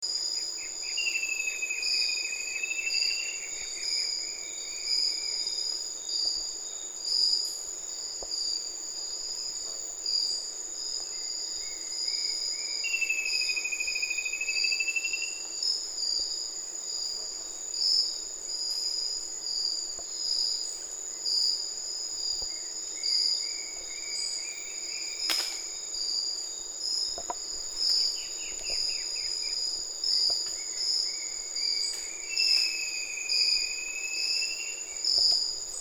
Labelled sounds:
Rufous-capped Antthrush (Formicarius colma)
- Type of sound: song
- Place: Belmonte, Bahia, Brazil
- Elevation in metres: 20
- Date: 2017-03-28 06:30
- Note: FCF2032 - Fonoteca Casa da Floresta